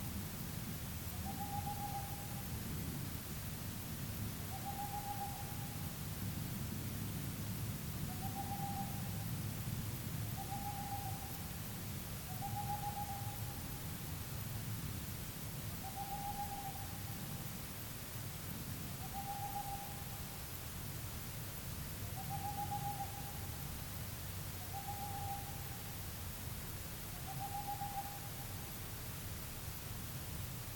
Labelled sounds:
Boreal Owl (Aegolius funereus)
- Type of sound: song